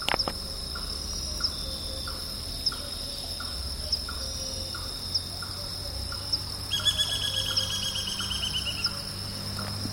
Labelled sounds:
Crimson-winged Woodpecker (Picus puniceus)
- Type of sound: call
- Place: Mt Ijen East Java, Indonesia
- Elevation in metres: 1650
- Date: 2016-09-02 17:00